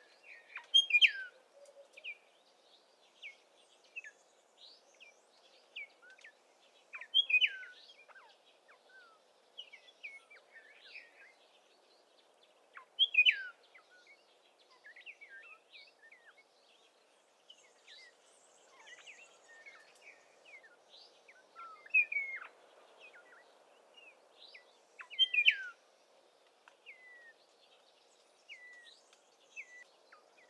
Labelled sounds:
Red-winged Starling (Onychognathus morio)
- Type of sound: call